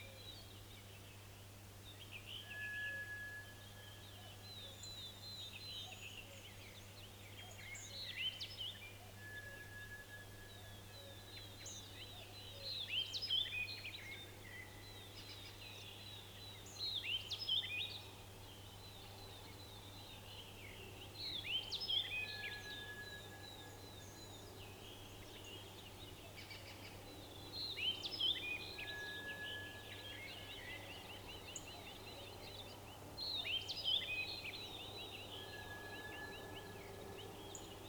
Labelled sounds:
Rustic Bunting (Emberiza rustica)
- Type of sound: song